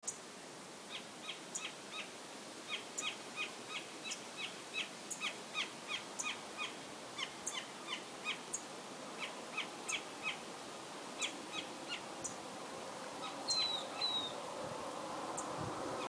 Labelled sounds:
Gila Woodpecker (Melanerpes uropygialis)
- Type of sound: call
- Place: Patagonia Roadside Rest Area, Patagonia, AZ, United States
- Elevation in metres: 1200
- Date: 2013-06-02 17:00
- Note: Bird was about 25 m away on a rocky hillside foraging amongst shrubby foliage and cacti